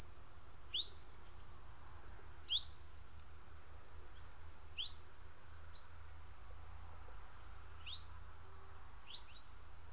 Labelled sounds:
Common Chiffchaff (Phylloscopus collybita)
- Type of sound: call
- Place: Miszkowice (near Bukówka), Kamienna Góra County, Lower Silesian Voivodeship, Poland
- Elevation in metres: 550
- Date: 2020-10-09 14:35